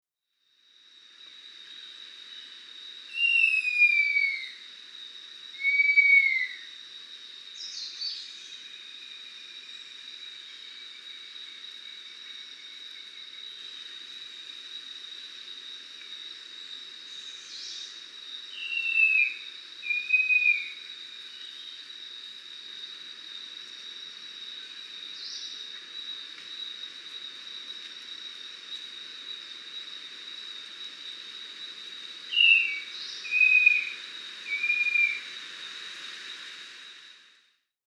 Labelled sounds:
Spotted Woodcreeper (Xiphorhynchus erythropygius)
- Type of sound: song
- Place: Las Heliconias Lodge, Alajuela, Costa Rica
- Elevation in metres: 800
- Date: 2010-03-26 08:45